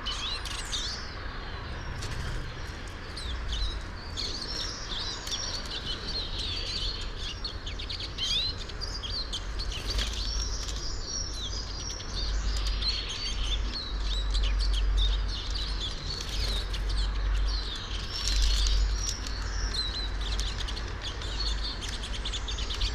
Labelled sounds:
Eurasian Siskin (Spinus spinus)
- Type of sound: song